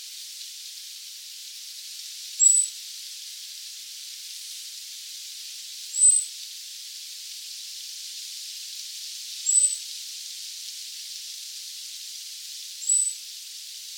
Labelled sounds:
Common Blackbird (Turdus merula)
- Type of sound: call